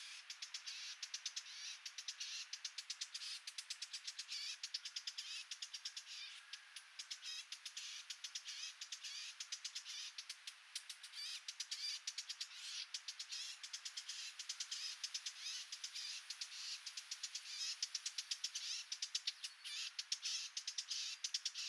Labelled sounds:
Eurasian Blackcap (Sylvia atricapilla)